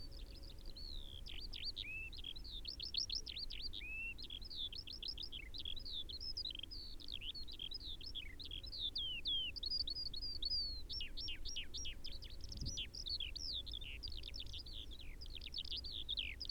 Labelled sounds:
Eurasian Skylark (Alauda arvensis)
- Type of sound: song
- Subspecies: arvensis
- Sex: male
- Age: adult
- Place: Ryedale District, (near Helperthorpe), North Yorkshire, England, United Kingdom
- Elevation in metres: 110
- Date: 2021-06-03 07:32